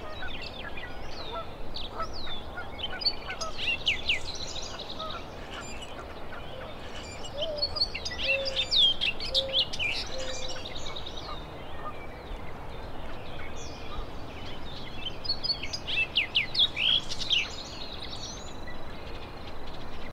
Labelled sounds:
Orchard Oriole (Icterus spurius)
- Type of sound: song